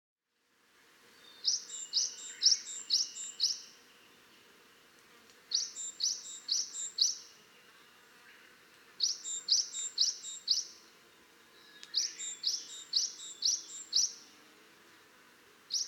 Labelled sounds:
Japanese Tit (Parus minor)
- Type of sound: song
- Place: Mount Fuji east side, Japan
- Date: 2015-05-20 11:00